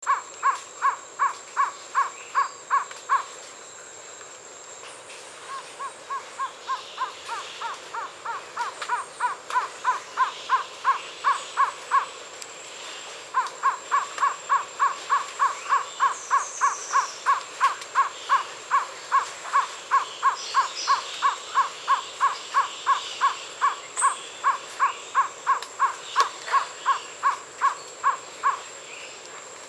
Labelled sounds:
Slaty-tailed Trogon (Trogon massena)
- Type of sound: song
- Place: Colorado, Sarapiqui, Limon, Costa Rica
- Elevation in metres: 20
- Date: 1997-11-25 08:00